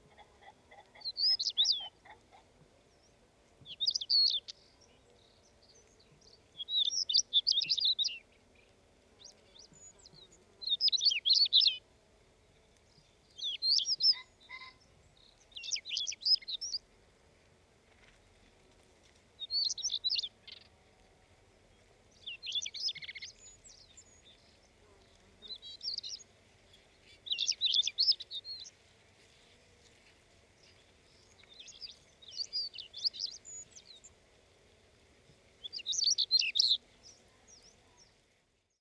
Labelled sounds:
Stejneger's Stonechat (Saxicola stejnegeri)
- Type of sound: song